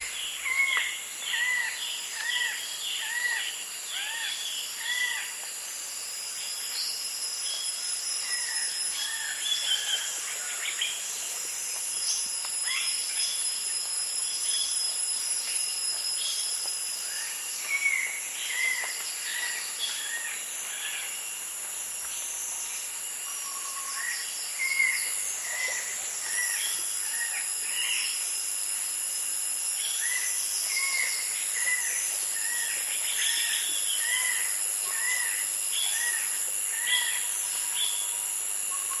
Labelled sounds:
Raffles's Malkoha (Rhinortha chlorophaea)
- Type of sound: song
- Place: Rainforest Discovery Center, Forest Trail, Sepilok, Sandakan, Sabah, Malaysia
- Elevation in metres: 20
- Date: 2013-08-19 08:00